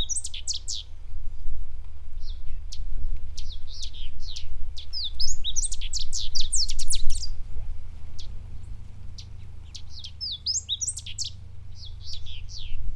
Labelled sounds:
Chestnut-throated Seedeater (Sporophila telasco)
- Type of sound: song